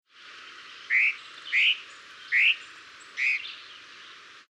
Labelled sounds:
Banded Wren (Thryophilus pleurostictus)
- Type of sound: call
- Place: Guacimo road north of Tarcoles river, Puntarenas, Costa Rica
- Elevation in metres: 10
- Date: 2010-03-24 07:20